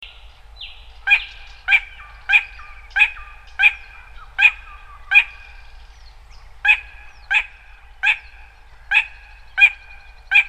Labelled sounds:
Little Crake (Zapornia parva)
- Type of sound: song
- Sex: male
- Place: Kutajärvi, Hollola, Finland
- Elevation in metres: 80
- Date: 1986-05-18